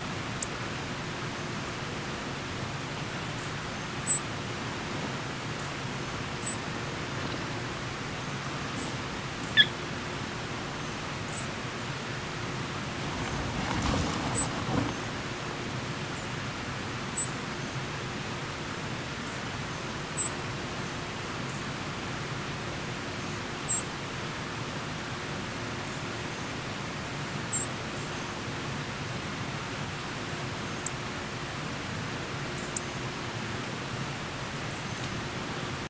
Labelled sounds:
Tucuman Mountain Finch (Poospiza baeri)
- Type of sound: call